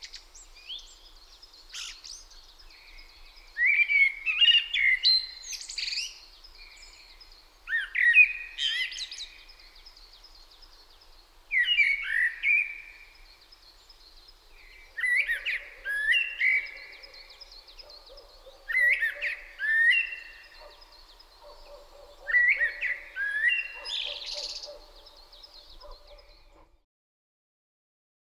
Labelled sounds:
Common Blackbird (Turdus merula)
- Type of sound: song